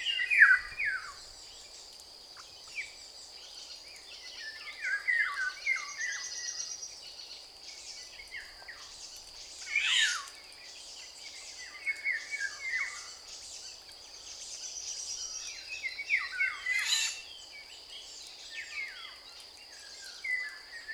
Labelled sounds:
Eurasian Golden Oriole (Oriolus oriolus)